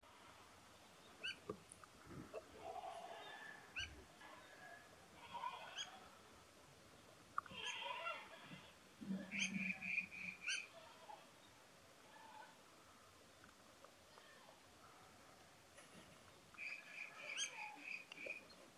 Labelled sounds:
Asir Magpie (Pica asirensis)
- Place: Bihan, Abha, Aseer Province, Saudi Arabia
- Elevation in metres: 2700
- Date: 2020-01-11 08:30
- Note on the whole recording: A soft note given possibly by an immature bird. The same or another gave a similar note while foraging in a furrowed field with others. It drew in close to another bird and behaved as if it was observing it, perhaps an adult teaching foraging techniques. Noise reduction in Audacity